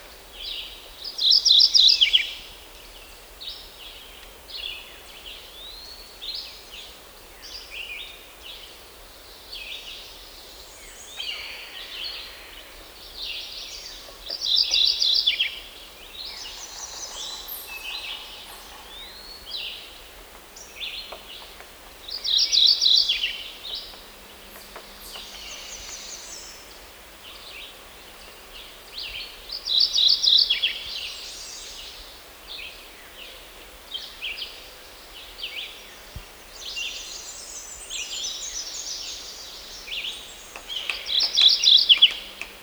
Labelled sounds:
Mourning Warbler (Geothlypis philadelphia)
- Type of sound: song
- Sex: male
- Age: adult
- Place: Noxen Township (near Noxen), Wyoming County, Pennsylvania, United States
- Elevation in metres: 480
- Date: 2020-07-07 10:00